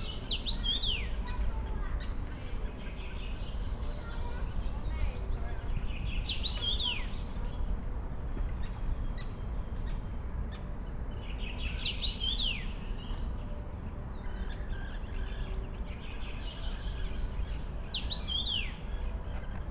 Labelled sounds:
Common Rosefinch (Carpodacus erythrinus)
- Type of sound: song